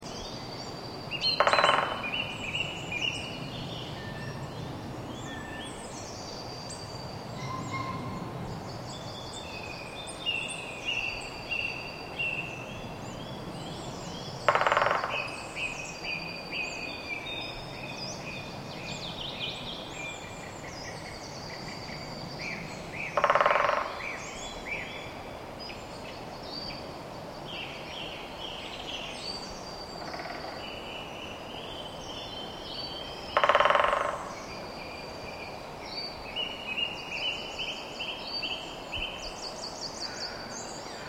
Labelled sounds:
Great Spotted Woodpecker (Dendrocopos major)
- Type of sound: drumming
- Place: Northaw, Herts, United Kingdom
- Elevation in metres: 50
- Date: 2010-04-02